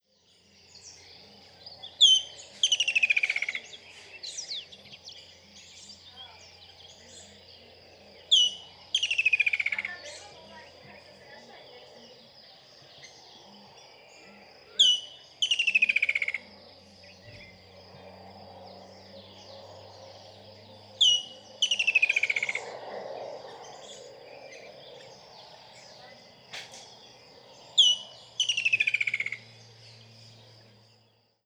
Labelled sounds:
Woodland Kingfisher (Halcyon senegalensis)
- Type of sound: song
- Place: Hlane Camp, Hlane National Park, Swaziland
- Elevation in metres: 280
- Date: 2017-03-13 06:24